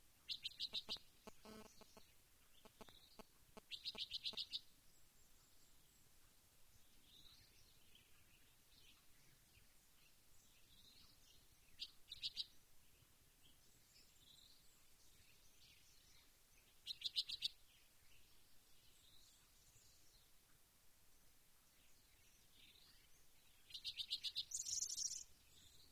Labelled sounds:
Spotted Towhee (Pipilo maculatus)
- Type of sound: call, song
- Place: Mx, Distrito Federal, Lomas de Bezares, Calle Colina, Mexico
- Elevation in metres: 2400
- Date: 2015-06-07 11:00